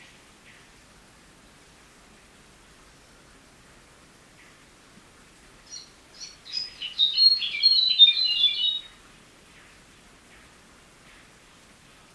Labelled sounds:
Dimorphic Fantail (Rhipidura brachyrhyncha)
- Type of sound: song